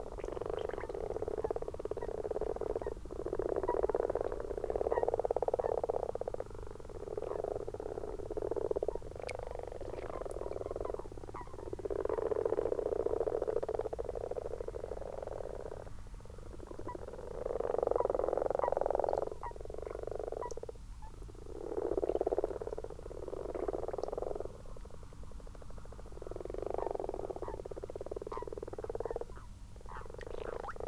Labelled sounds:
Common Frog (Rana temporaria)
- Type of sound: advertisement call